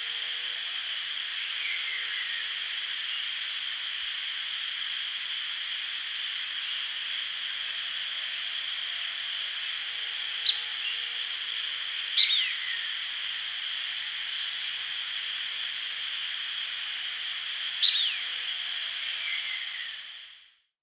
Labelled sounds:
Blackish Pewee (Contopus nigrescens)
- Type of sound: song